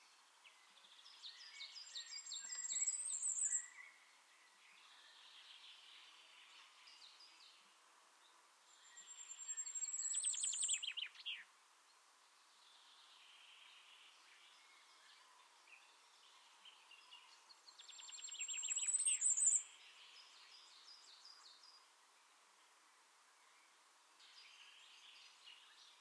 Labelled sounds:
Common Firecrest (Regulus ignicapilla)
- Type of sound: call, song
- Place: Italy Erbezzo, Province of Verona, Veneto, Italy
- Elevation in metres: 1500
- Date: 2013-05-18 08:00